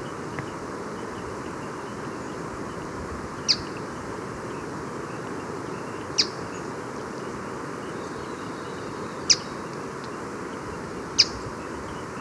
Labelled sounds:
Ash-colored Tapaculo (Myornis senilis)
- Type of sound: song